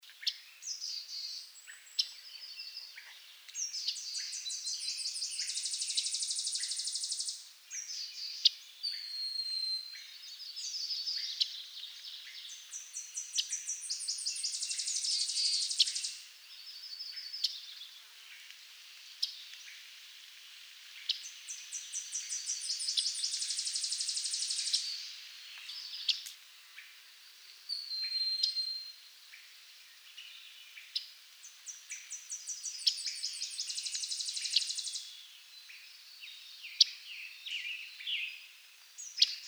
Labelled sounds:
Myrtle Warbler (Setophaga coronata)
- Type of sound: call
- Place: Beatton Provincial Park, British Columbia, Canada
- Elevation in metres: 700
- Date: 2014-06-18 06:01